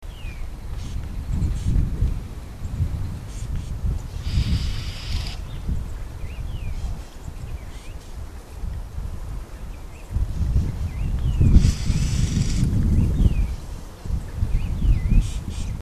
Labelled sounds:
Red-billed Oxpecker (Buphagus erythrorynchus)
- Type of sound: call
- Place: hrs Kenya Lake Nakuru National Park, Kenya
- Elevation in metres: 1760
- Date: 2012-02-11 14:25